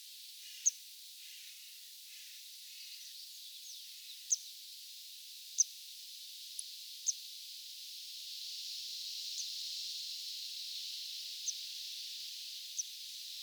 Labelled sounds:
Grey Wagtail (Motacilla cinerea)
- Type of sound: call
- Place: Baikal Ringing Station, Tankhoy, Irkutsk, Russian Federation
- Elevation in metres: 440
- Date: 2018-05-22 07:22